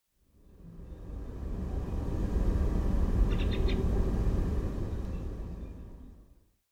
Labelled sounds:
Ring Ouzel (Turdus torquatus)
- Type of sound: nocturnal flight call
- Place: El Prat de Llobregat (Barcelona), Catalunya, Spain
- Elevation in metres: 0
- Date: 2020-03-27 23:40